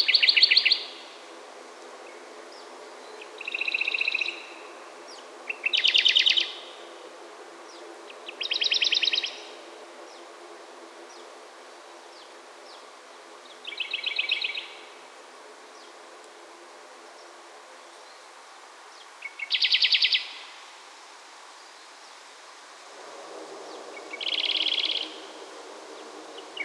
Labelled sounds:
Radde's Warbler (Phylloscopus schwarzi)
- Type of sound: song